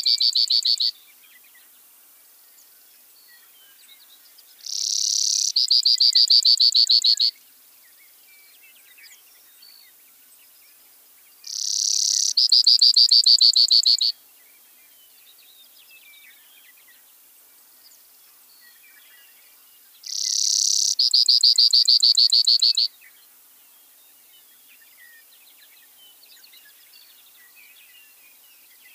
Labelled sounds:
Brewer's Sparrow (Spizella breweri)
- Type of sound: song